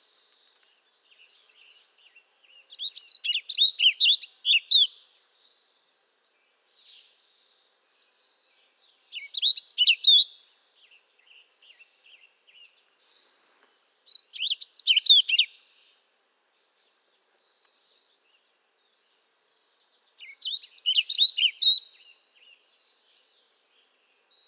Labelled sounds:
Warbling Vireo (Vireo gilvus)
- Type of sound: song